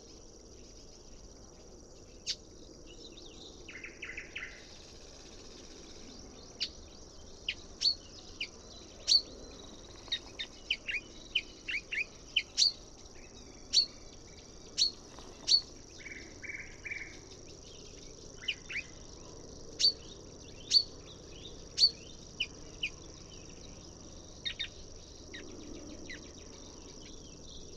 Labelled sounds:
Marsh Warbler (Acrocephalus palustris)